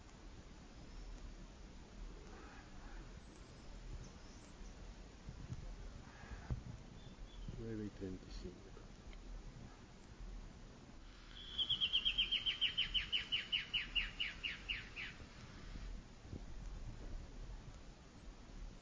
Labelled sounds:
White-bellied Antbird (Myrmeciza longipes)
- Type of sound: song